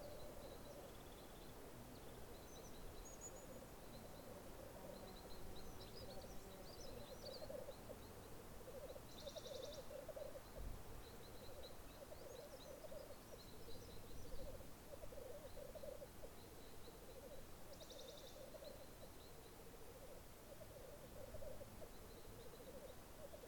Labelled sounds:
Black Grouse (Lyrurus tetrix)
- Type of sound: song